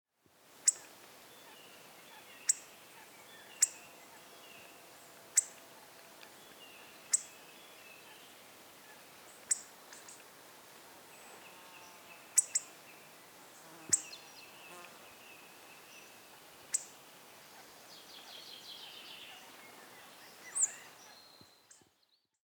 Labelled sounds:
Hawfinch (Coccothraustes coccothraustes)
- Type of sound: call
- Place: Kelardasht, Mazandaran Province, Iran
- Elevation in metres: 1900
- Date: 2022-04-19 15:30